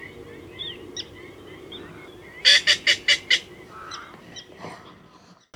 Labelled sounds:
Little Bittern (Ixobrychus minutus)
- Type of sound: call, chatter
- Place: Vauvert, Gard, Occitanie, France
- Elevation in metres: 0
- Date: 2017-07-29 07:00